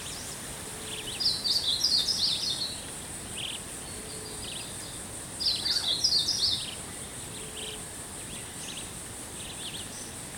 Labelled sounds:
Blackish-blue Seedeater (Amaurospiza moesta)
- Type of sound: song
- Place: PP Urugua-i, Misiones, Argentina
- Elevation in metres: 320
- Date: 2018-12-02 11:30